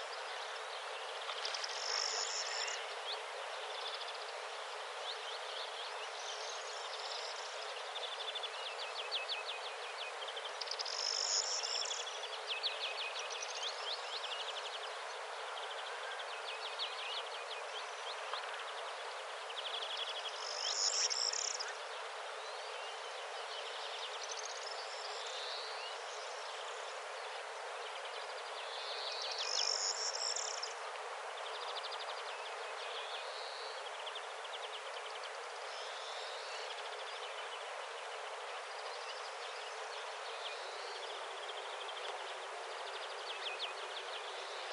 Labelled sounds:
Corn Bunting (Emberiza calandra)
- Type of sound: song